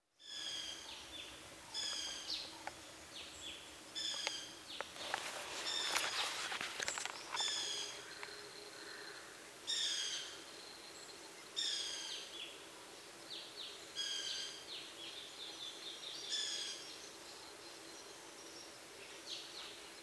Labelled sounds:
White-naped Woodpecker (Chrysocolaptes festivus)
- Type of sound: call
- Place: Tansa, Thane, Maharashtra, India
- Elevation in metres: 90
- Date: 2014-12-14 12:30
- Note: Bird was on tall tree